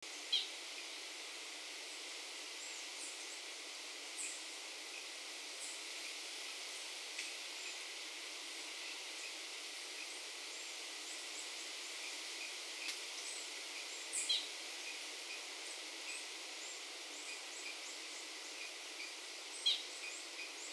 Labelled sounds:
Kinglet Manakin (Machaeropterus regulus)
- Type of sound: song
- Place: Caravelas, Bahia, Brazil
- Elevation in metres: 30
- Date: 2021-04-08 06:30